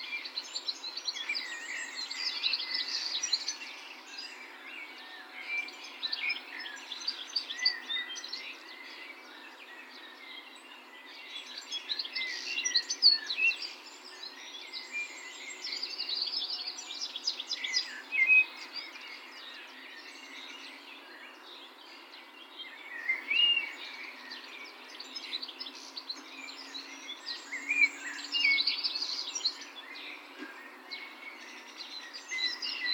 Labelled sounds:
European Goldfinch (Carduelis carduelis)